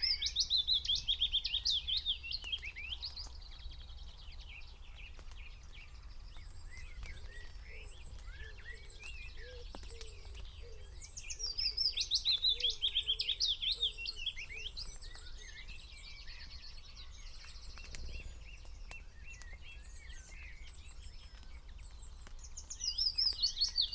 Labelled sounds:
Willow Warbler (Phylloscopus trochilus)
- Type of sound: song